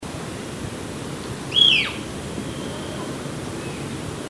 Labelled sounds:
Olive-backed Woodcreeper (Xiphorhynchus triangularis)
- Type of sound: call
- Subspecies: triangularis
- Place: Zamora-Chinchipe: Chinapinza at 1700 m, Ecuador
- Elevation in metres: 1700
- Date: 1990-09-15 18:30